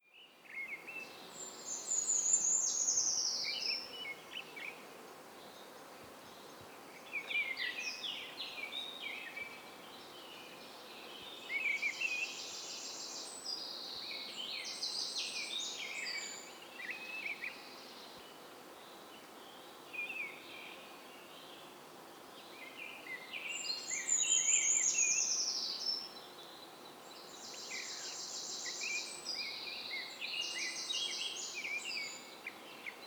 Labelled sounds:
Eurasian Treecreeper (Certhia familiaris)
- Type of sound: song
- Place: Sénaillac-Latronquière, Lot, Occitanie, France
- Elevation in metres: 700
- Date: 2019-06-09 19:20